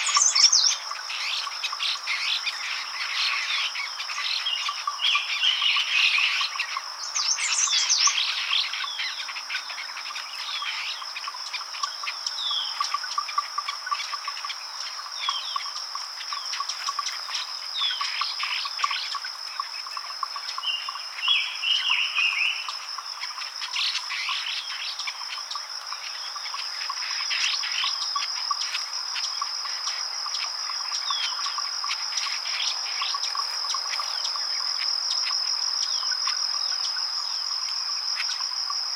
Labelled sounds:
Blue-winged Minla (Actinodura cyanouroptera)
- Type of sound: call